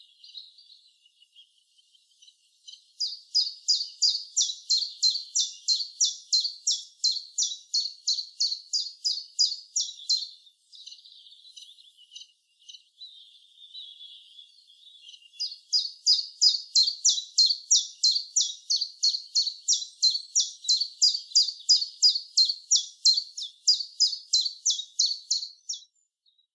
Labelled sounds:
Common Chiffchaff (Phylloscopus collybita)
- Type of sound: song